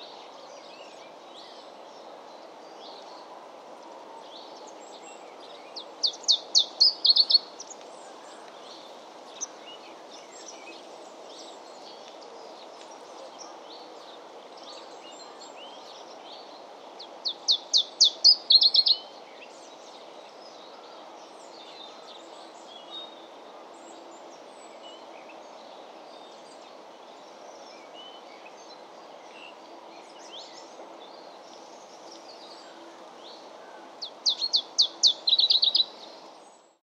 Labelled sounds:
Iberian Chiffchaff (Phylloscopus ibericus)
- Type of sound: song